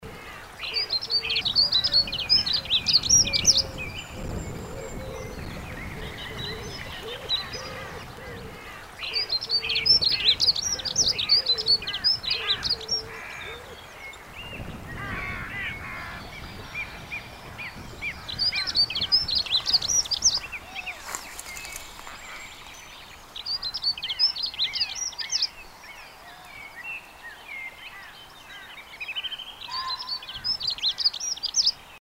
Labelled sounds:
Dunnock (Prunella modularis)
- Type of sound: song
- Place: Blackness, Falkirk, Scotland, United Kingdom
- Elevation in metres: 0
- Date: 2013-05-12 06:30